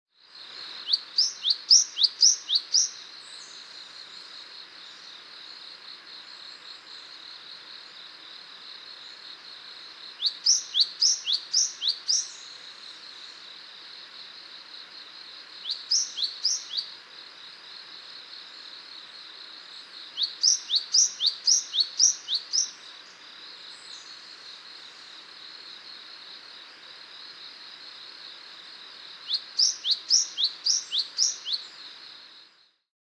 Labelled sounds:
Japanese Tit (Parus minor)
- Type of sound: song
- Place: Amami forest, south-east part of Amami, Japan
- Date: 2015-05-30 7:00